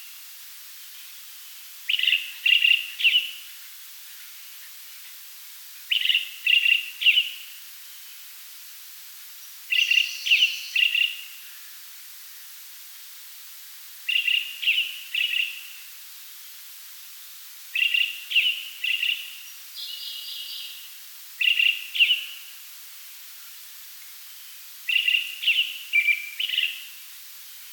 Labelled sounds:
Brown-headed Thrush (Turdus chrysolaus)
- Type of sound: song